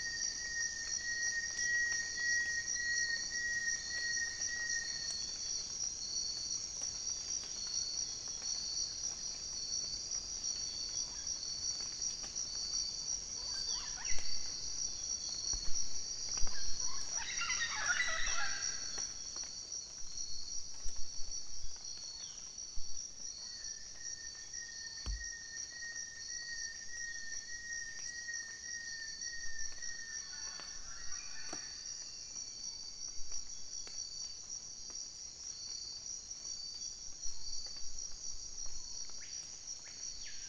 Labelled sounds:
Black-throated Antshrike (Frederickena viridis)
- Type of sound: song